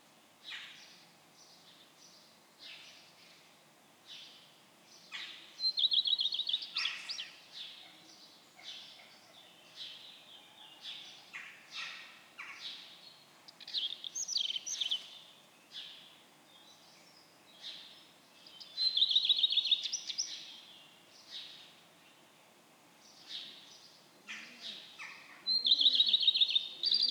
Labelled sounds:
Common Redstart (Phoenicurus phoenicurus)